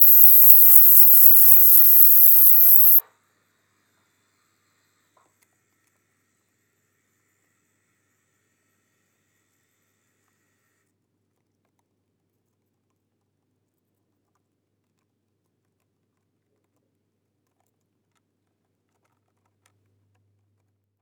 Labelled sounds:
Valentin's Saddle Bush-cricket (Pycnogaster valentini)
- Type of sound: calling song
- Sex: male
- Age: adult
- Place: (Extremadura - Cáceres); Collado del Pozo de la Nieve, 2016-06-27 loc 2, Spain
- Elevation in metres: 1250
- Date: 2016-06-29 01:03
- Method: studio recording
- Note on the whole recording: too loud